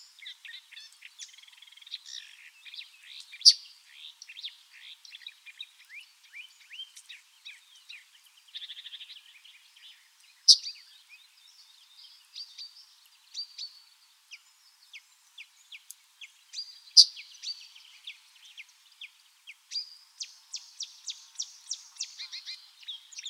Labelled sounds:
Yellowhammer (Emberiza citrinella)
- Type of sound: call